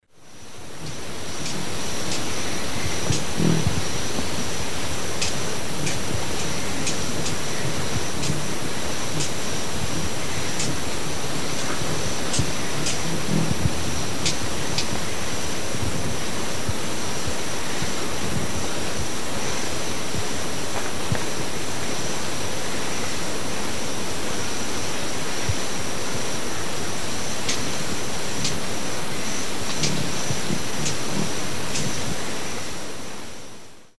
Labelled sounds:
Blue-fronted Lancebill (Doryfera johannae)
- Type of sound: flight call, flight calls, wing noise
- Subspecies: johannae
- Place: Loreto: Cushabatay, 77-79 km WNW of Contamana, Peru
- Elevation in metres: 600